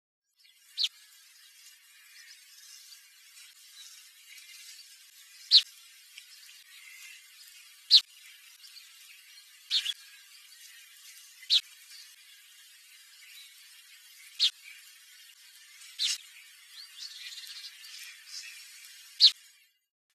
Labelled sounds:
Richard's Pipit (Anthus richardi)
- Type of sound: flight call
- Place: Laarne, East Flanders, Flemish Region, Belgium
- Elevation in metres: 10
- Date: 2005-10-09 11:30
- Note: bewerkte opname